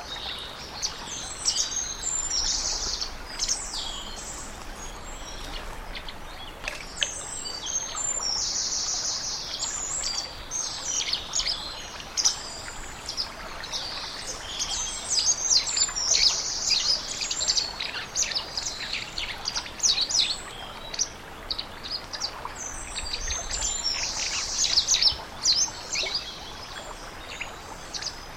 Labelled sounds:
White Wagtail (Motacilla alba)